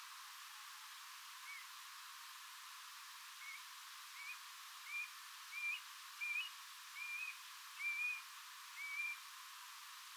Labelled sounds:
Eurasian Stone-curlew (Burhinus oedicnemus)
- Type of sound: call, nocturnal flight call
- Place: Arrondissement de Caen (near Feuguerolles-Bully), Calvados, Normandie, France
- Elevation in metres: 60
- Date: 2021-09-30 03:40